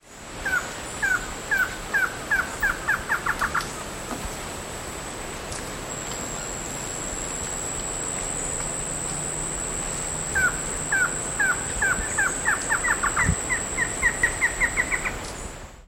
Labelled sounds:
Northern Slaty Antshrike (Thamnophilus punctatus)
- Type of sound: song
- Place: Rio Grande forest reserve, Bolívar, Venezuela
- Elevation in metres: 160
- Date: 2006-01-10 00:00